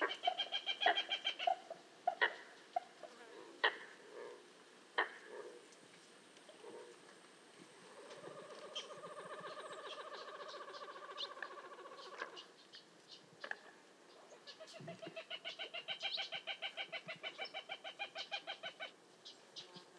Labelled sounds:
Cooper's Hawk (Accipiter cooperii)
- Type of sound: call